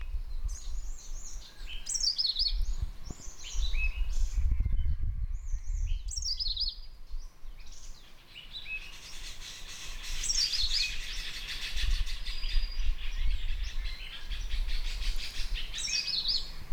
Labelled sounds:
Hainan Leaf Warbler (Phylloscopus hainanus)
- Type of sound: song
- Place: Hainan Sheng, China
- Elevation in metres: 900
- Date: 2018-12-23 13:00
- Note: song seems to be slower than the previous recording